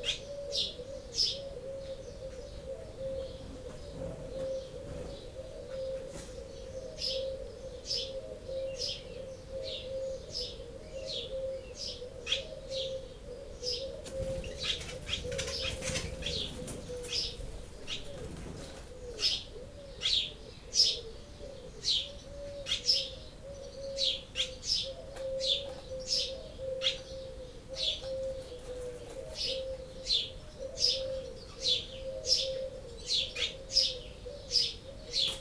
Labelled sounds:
Barn Swallow (Hirundo rustica)
- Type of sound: call